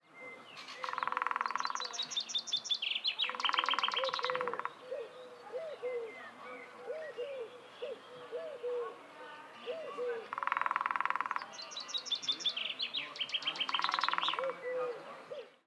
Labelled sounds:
Lesser Spotted Woodpecker (Dryobates minor)
- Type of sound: drumming
- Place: Kudowa-Zdrój, Powiat kłodzki, Województwo dolnośląskie, Poland
- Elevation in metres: 380
- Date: 2023-04-22 18:00
- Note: city park, such as XC809182